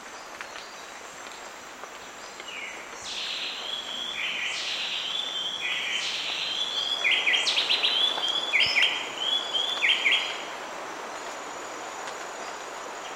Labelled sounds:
Bay Wren (Cantorchilus nigricapillus)
- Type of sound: song
- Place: Reserva Natural Cañon del Río Claro “ El Refugio”, Antioquia, Colombia
- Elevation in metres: 350
- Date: 2009-10-24 10:40
- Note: Borde de bosque..Reference:OHMAAA2312